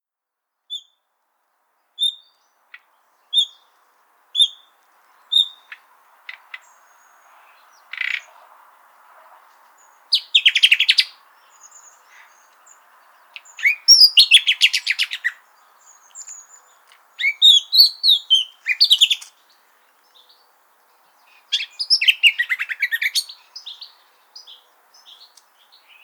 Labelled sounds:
Common Nightingale (Luscinia megarhynchos)
- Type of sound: song
- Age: juvenile
- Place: Alt Empordà (near Castelló d'Empúries), Girona, Catalunya, Spain
- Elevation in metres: 0
- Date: 2019-08-15 07:03
- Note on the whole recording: probably a juvenile bird, weird song! same bird as XC495861